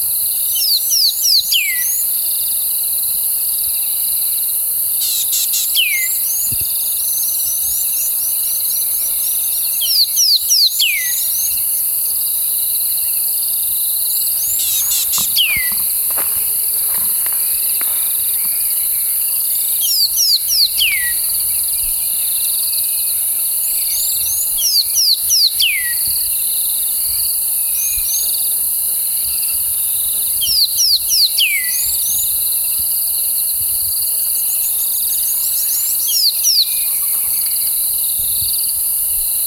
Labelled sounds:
Rattling Cisticola (Cisticola chiniana)
- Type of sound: call